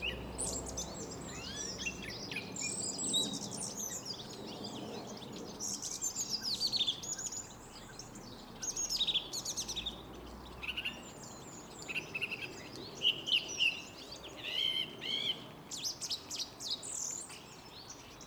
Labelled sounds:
Song Thrush (Turdus philomelos)